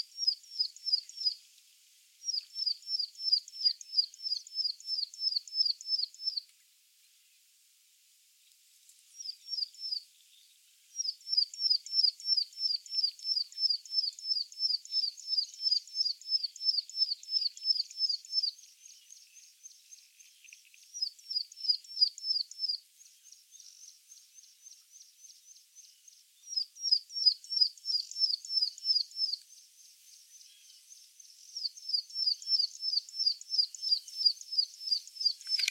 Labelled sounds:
River Prinia (Prinia fluviatilis)
- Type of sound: song